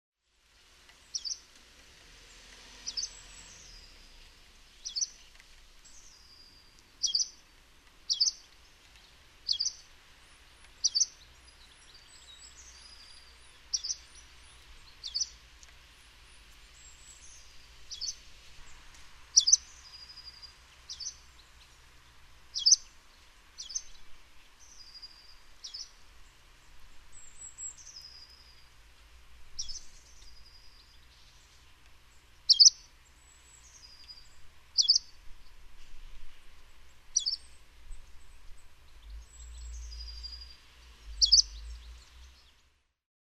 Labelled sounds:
Hume's Leaf Warbler (Phylloscopus humei)
- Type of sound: call
- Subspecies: humei
- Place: Arrondissement Antwerpen (near Aartselaar), Antwerpen, Vlaams Gewest, Belgium
- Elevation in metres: 20
- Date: 2022-01-21 14:30
- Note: Vagrant. Has been present since a few days